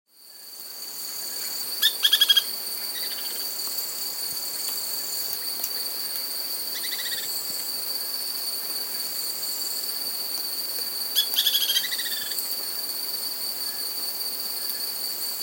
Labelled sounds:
Dark-breasted Spinetail (Synallaxis albigularis)
- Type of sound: Trill, call, song
- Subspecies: albigularis
- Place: Bosque Protector El Paraíso (Gualaquiza - Morona Santiago), Ecuador
- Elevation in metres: 1600
- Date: 2014-04-17 17:30